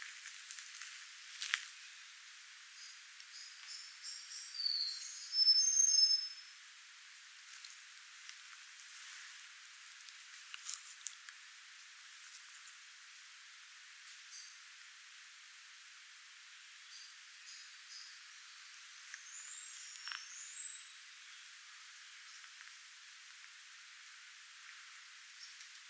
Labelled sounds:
Grey Fantail (Rhipidura albiscapa)
- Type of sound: song